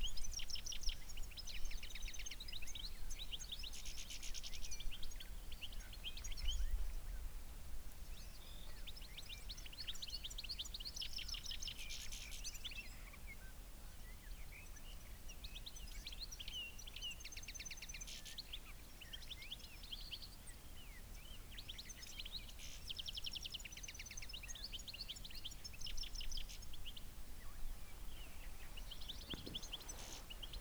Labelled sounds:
European Goldfinch (Carduelis carduelis)
- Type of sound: song